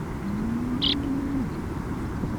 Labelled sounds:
Pectoral Sandpiper (Calidris melanotos)
- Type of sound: flight call
- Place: Kerry, County Kerry, Ireland
- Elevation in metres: 2
- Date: 2017-09-01 17:30